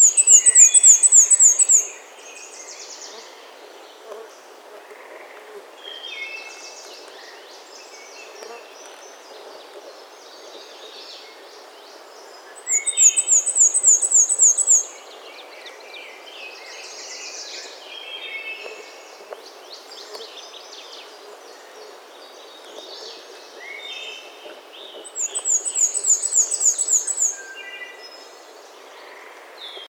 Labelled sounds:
Black-and-white Warbler (Mniotilta varia)
- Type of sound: song